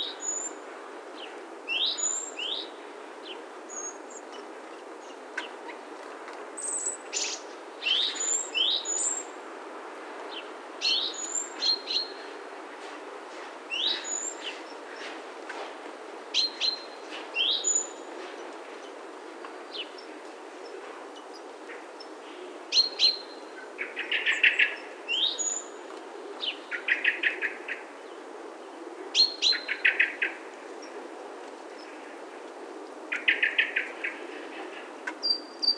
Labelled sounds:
Great Tit (Parus major)
- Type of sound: call